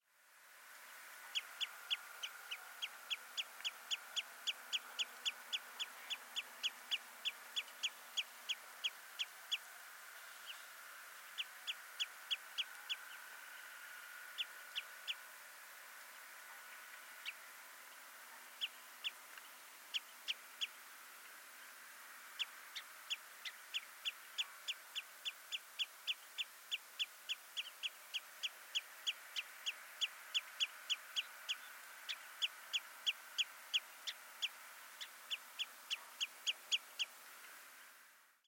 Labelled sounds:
Marsh Sandpiper (Tringa stagnatilis)
- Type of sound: call
- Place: Nanpu sea wall, Tangshan, Hebei, China
- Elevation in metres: 0
- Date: 2013-04-26 12:00
- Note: Call from single bird in salt ponds